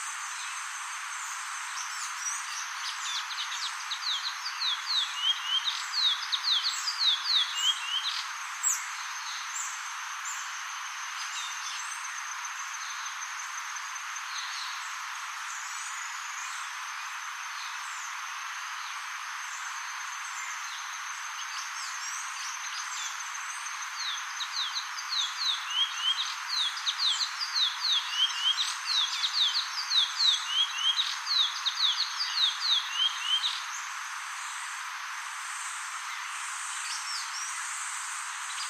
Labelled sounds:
Azure-shouldered Tanager (Thraupis cyanoptera)
- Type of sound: song
- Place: Reserva Ecológica de Guapi Açu (REGUA), RJ, Brazil
- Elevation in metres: 600
- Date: 2016-11-29 10:30